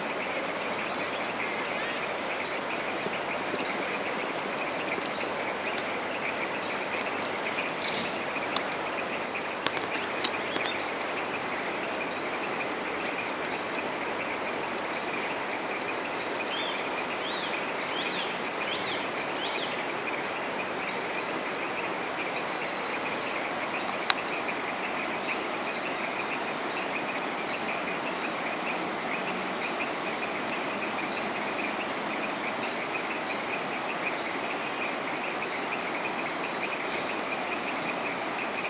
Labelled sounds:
Roadside Hawk (Rupornis magnirostris)
- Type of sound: call